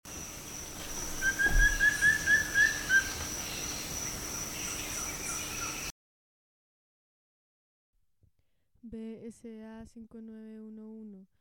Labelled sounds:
Wing-barred Piprites (Piprites chloris)
- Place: PNN Chiribiquete, cunaré- Amú, Colombia
- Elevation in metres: 350
- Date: 2001-01-02